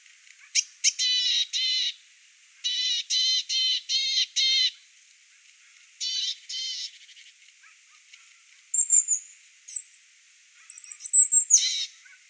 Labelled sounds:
Willow Tit (Poecile montanus)
- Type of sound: call
- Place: Straumsbukta SNI, Norway
- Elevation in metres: 20
- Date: 2013-01-27 12:30
- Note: Snow, clear skies, -18C and a domestic dog in the background. Z00m H4n level 95, telinga stereo PIP placed on ground